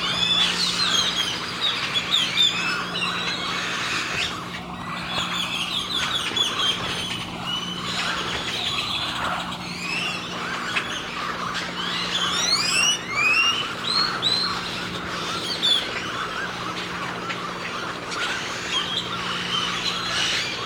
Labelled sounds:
Great-tailed Grackle (Quiscalus mexicanus)
- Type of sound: song